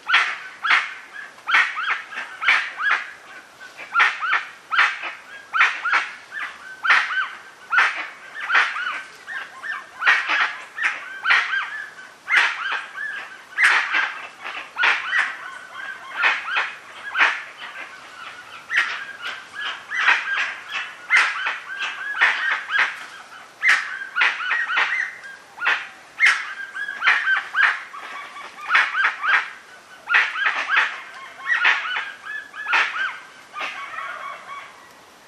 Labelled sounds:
Yungas Guan (Penelope bridgesi)